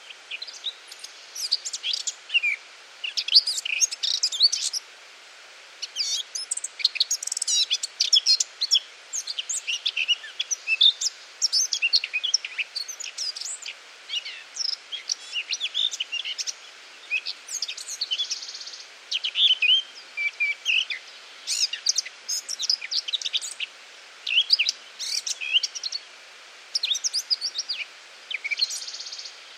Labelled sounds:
Eurasian Blackcap (Sylvia atricapilla)
- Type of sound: song
- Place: Bavaria (near Bayrischzell), Oberbayern, Bayern, Germany
- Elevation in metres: 850
- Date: 2019-05-27 07:00
- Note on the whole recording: Plastic/aberrrant song, overall impression like blackcap song (Sylvia atricapilla) which seems most likely. Proper song from blackcap heard right before in the same location